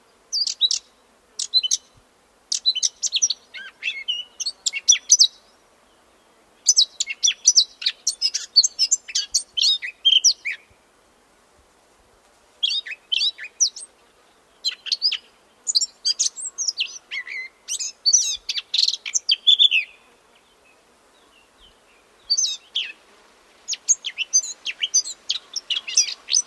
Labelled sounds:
Eurasian Blackcap (Sylvia atricapilla)
- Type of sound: song